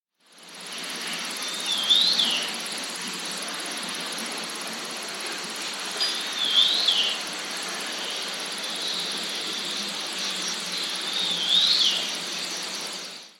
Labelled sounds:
Sunda Bush Warbler (Horornis vulcanius)
- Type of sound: song
- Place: Tambunan, Bahagian Pedalaman, Sabah, Malaysia
- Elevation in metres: 1700
- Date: 2011-11-03 08:30